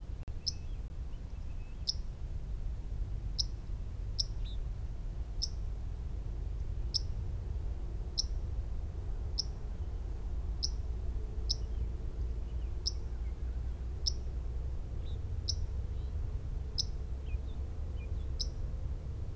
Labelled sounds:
Corn Bunting (Emberiza calandra)
- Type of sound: call
- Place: Dahme-Heideseen (near Heidesee), Brandenburg, Germany
- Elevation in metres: 40
- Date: 2014-07-17 05:45